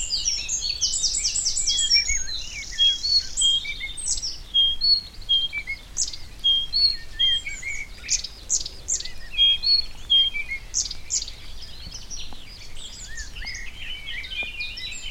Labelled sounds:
Blyth's Reed Warbler (Acrocephalus dumetorum)
- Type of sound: song